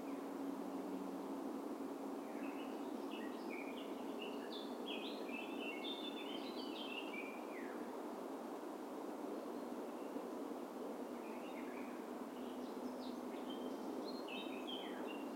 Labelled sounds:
Eurasian Blackcap (Sylvia atricapilla)
- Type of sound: song